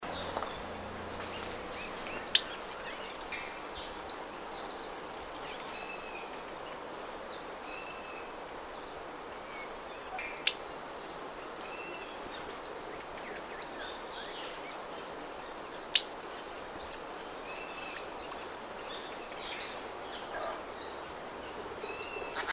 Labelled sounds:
Golden Bush Robin (Tarsiger chrysaeus)
- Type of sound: song
- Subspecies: chrysaeus
- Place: Narphung, Trashigang, Bhutan
- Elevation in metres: 2100
- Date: 2012-11-21 08:00
- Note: A pair seen, though briefly many times, in roadside vegetation on upper and lower bank moving back and forth. After playback of XC114992